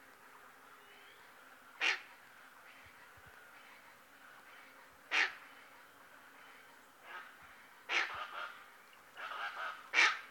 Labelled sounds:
Chaco Chachalaca (Ortalis canicollis)
- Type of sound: call, song
- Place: Blumental, Teniente Primero Manuel Irala Fernández, Presidente Hayes, Paraguay
- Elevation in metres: 110
- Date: 2014-09-17 06:30